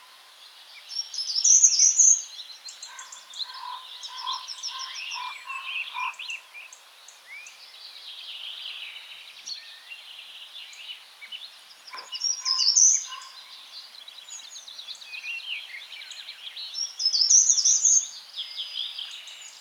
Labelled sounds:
Short-toed Treecreeper (Certhia brachydactyla)
- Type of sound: song